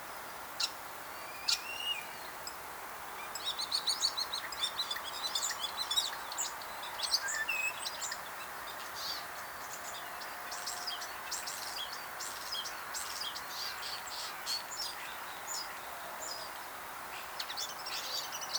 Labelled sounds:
Common Starling (Sturnus vulgaris)